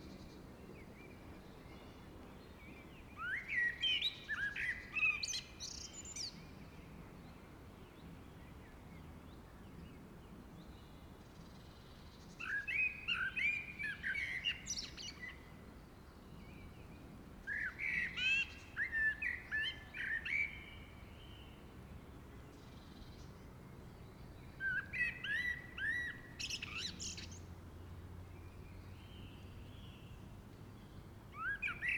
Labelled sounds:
Common Blackbird (Turdus merula)
- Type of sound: song